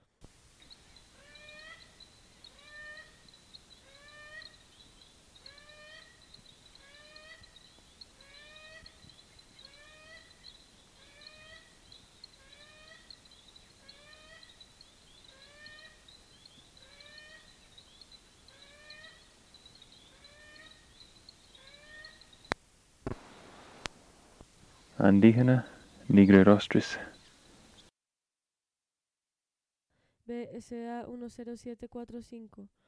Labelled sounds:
Black-billed Mountain Toucan (Andigena nigrirostris)
- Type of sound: song
- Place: Cundinamarca, Guasca, PNN Chingaza, Piedras Gordas E del municipio La Calera, Colombia
- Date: 1991-05-18